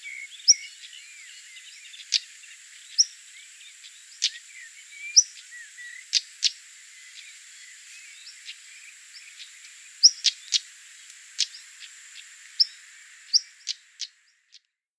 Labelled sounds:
European Stonechat (Saxicola rubicola)
- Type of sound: alarm call